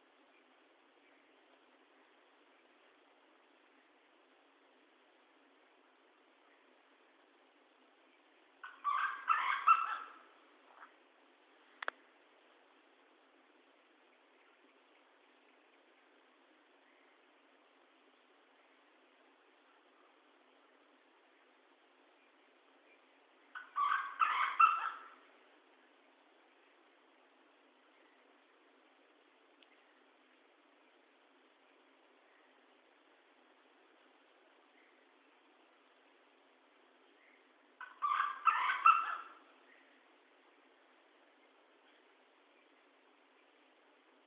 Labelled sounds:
Grey Junglefowl (Gallus sonneratii)
- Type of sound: call